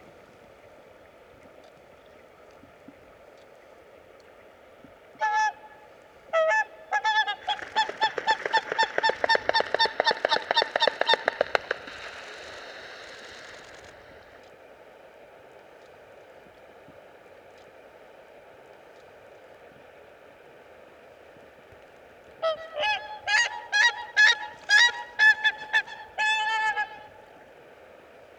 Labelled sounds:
Whooper Swan (Cygnus cygnus)